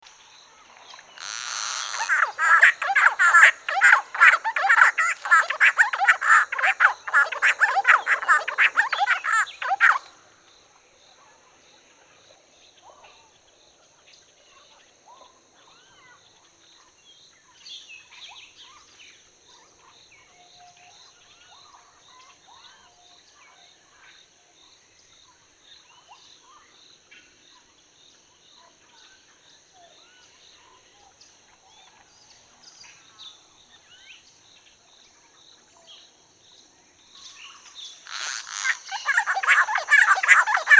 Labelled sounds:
Giant Wren (Campylorhynchus chiapensis)
- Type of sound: song
- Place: Guadalupe Victoria, near Mapastepec, Chiapas, Mexico
- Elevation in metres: 170
- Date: 2015-03-31 07:45
- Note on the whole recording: song in response to playback from the same pair as in XC265807